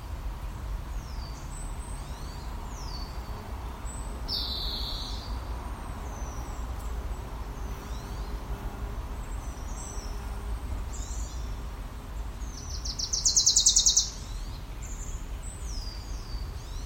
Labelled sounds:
Wilson's Warbler (Cardellina pusilla)
- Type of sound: song